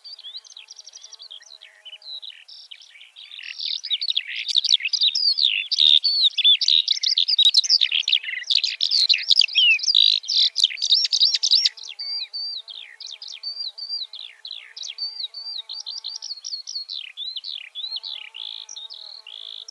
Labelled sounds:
Eurasian Skylark (Alauda arvensis)